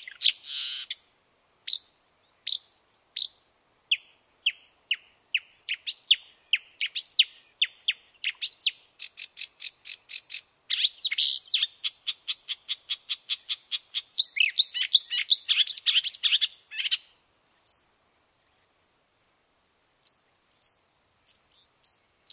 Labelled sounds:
Marsh Warbler (Acrocephalus palustris)